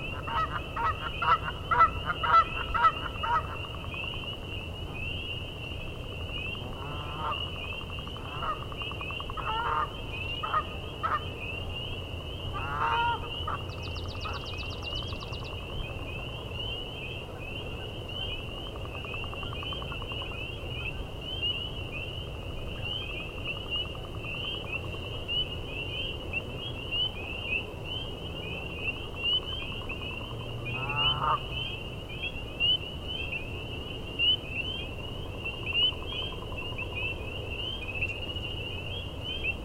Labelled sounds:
Canada Goose (Branta canadensis)
- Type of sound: call